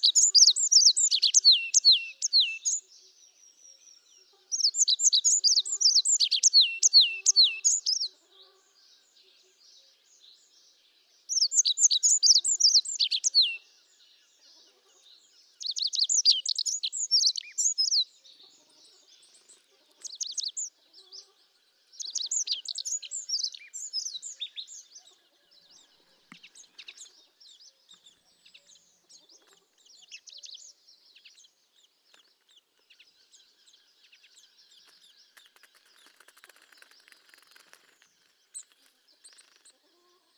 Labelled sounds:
Olive-backed Pipit (Anthus hodgsoni)